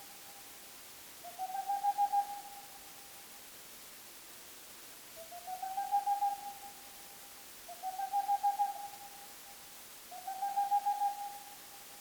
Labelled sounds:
Boreal Owl (Aegolius funereus)